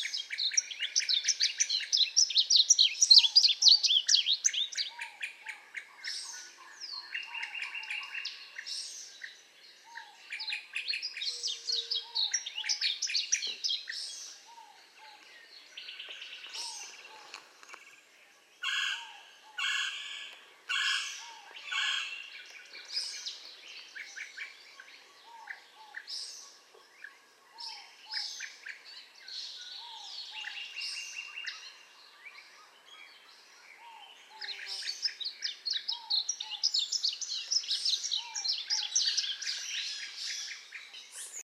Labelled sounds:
Varied Bunting (Passerina versicolor)
- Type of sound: song